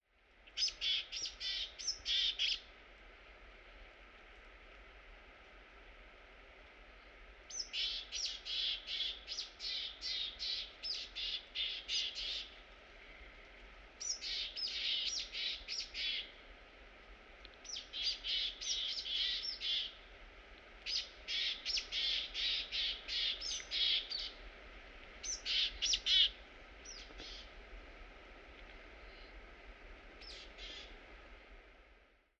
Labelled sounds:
Grey-headed Chickadee (Poecile cinctus)
- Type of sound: call
- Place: Styggrubba, Vilhelmina Municipality, Västerbottens län, Sweden
- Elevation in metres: 550
- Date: 2022-09-20 16:00